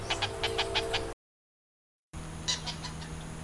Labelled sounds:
Wattled Jacana (Jacana jacana)
- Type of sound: call
- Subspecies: hypomelaena
- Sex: male
- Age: adult
- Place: Helipuerto (near Gamboa), Colón, Provincia de Colón, Panama
- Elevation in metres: 0
- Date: 2015-07-21 17:30
- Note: This jacana was male, visually determined by obvious sexual size dimorphism. Bouts from this individual have been condensed into a single file with 1 second of silence between bouts